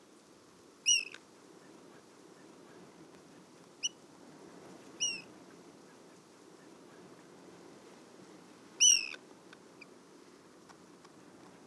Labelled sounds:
Arctic Tern (Sterna paradisaea)
- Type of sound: call
- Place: Allaikhovsky District, Sakha Republic, Russian Federation
- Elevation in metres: 10
- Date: 2017-07-08 16:00